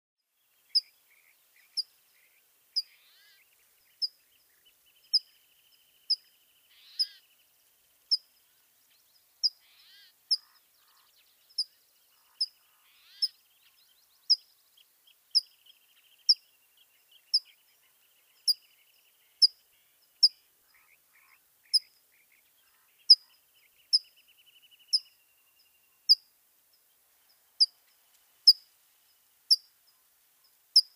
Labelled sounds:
California Towhee (Melozone crissalis)
- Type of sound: call
- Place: Black Canyon Rd, near Ramona, San Diego Co, California, United States
- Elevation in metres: 700
- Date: 2020-04-16 06:22